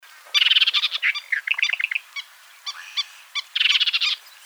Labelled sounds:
Madagascar Swamp Warbler (Acrocephalus newtoni)
- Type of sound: call, song
- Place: Ifaty, roadside pond, Madagascar
- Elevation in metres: 0
- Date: 2012-11-08